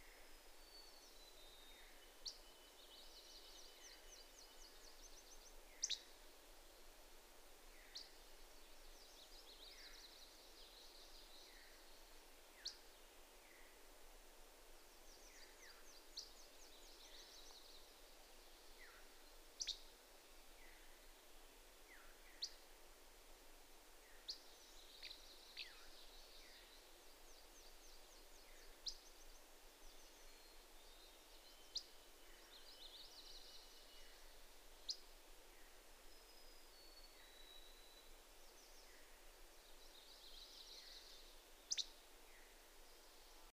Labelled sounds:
Least Flycatcher (Empidonax minimus)